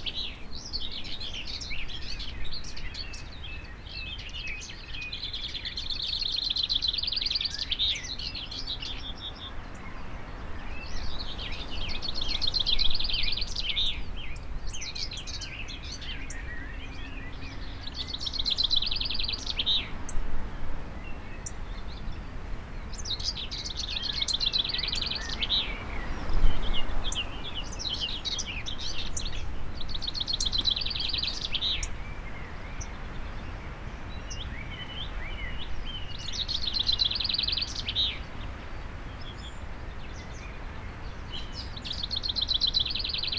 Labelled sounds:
Common Blackbird (Turdus merula)